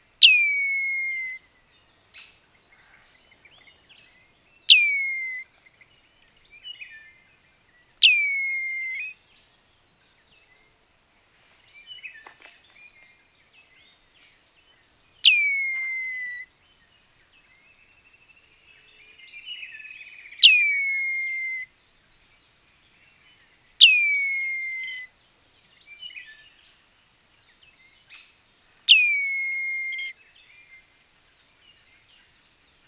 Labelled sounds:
Flammulated Flycatcher (Ramphotrigon flammulatum)
- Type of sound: call